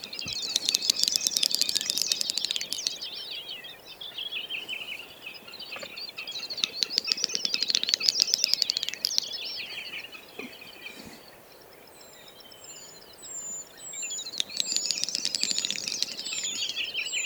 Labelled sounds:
Great Snipe (Gallinago media)
- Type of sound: lekking display male